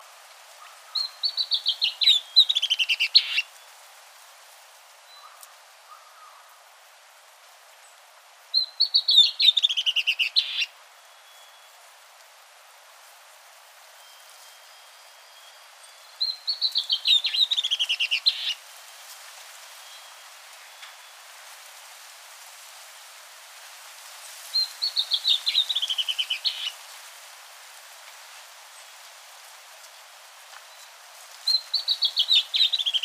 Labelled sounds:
Bertoni's Antbird (Drymophila rubricollis)
- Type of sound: song
- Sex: female, male
- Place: Macaé de Cima, Nova Friburgo, RJ, Brazil
- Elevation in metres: 950
- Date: 2015-09-01 12:30